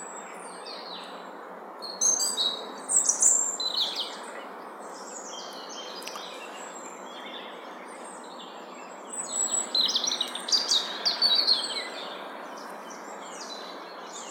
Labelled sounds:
European Robin (Erithacus rubecula)
- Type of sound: song